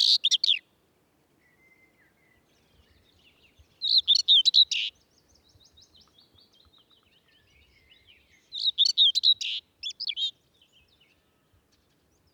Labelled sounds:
Common Whitethroat (Curruca communis)
- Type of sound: song